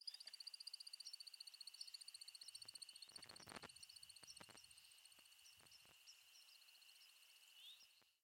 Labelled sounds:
American Woodcock (Scolopax minor)
- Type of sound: flight call
- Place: Nashville, Davidson County, Tennessee, United States
- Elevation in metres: 160
- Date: 2015-03-13 07:00
- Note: "Wing-whir" of the American woodcock's flight display